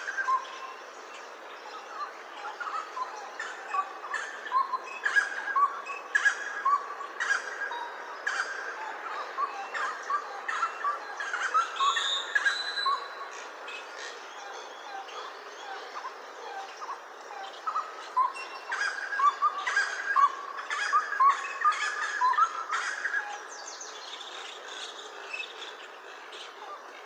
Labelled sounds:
Grey-cowled Wood Rail (Aramides cajaneus)
- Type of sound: song